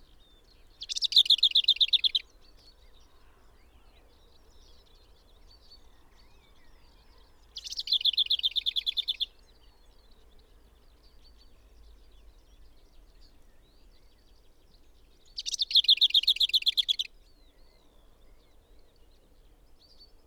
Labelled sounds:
Lesser Whitethroat (Curruca curruca)
- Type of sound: song